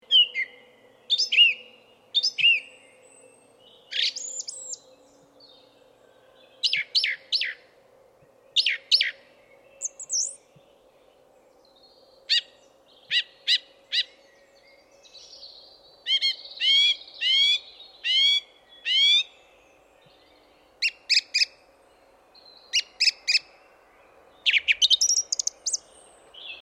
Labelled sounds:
Song Thrush (Turdus philomelos)
- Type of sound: song
- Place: Sgeith Chùrr, Highland, Scotland, United Kingdom
- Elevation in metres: 220
- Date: 2020-03-26 18:00